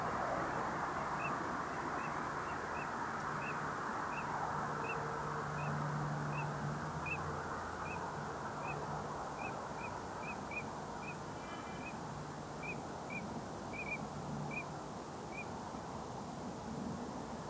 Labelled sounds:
Eurasian Teal (Anas crecca)
- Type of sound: nocturnal flight call
- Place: Amersfoort, Amersfoort, Utrecht, Netherlands
- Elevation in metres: 30
- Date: 2021-04-08 21:56